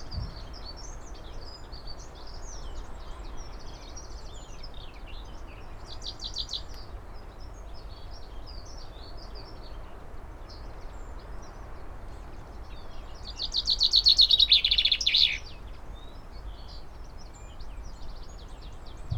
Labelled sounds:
Common Chaffinch (Fringilla coelebs)